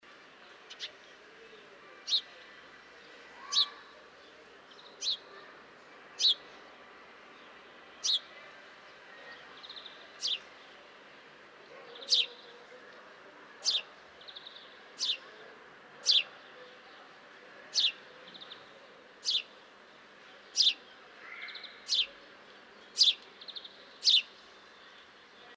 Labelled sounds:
House Sparrow (Passer domesticus)
- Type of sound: call, song
- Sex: male
- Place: Esparreguera, Baix Llobregat, Catalunya, Spain
- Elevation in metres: 240
- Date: 2020-04-08 18:30